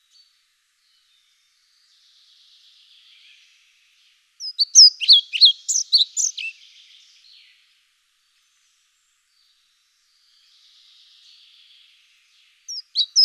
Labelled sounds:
European Pied Flycatcher (Ficedula hypoleuca)
- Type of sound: song